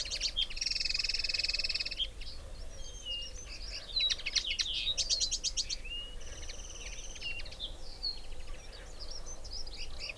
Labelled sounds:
Common Linnet (Linaria cannabina)
- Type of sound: song